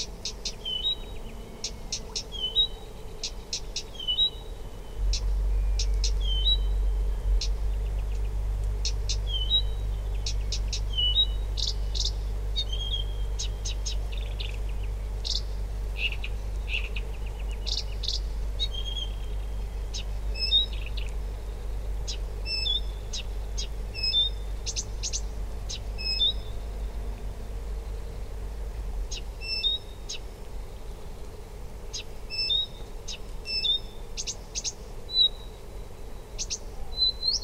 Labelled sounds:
Blyth's Reed Warbler (Acrocephalus dumetorum)